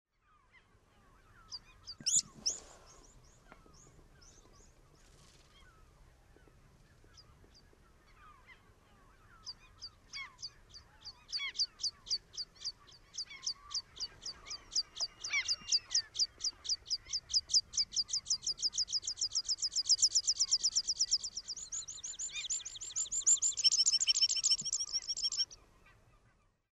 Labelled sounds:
European Rock Pipit (Anthus petrosus)
- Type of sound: song
- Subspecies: littoralis
- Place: Båstad, Skåne län, Sweden
- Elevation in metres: 0
- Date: 2016-03-24 10:00
- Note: Singing in flight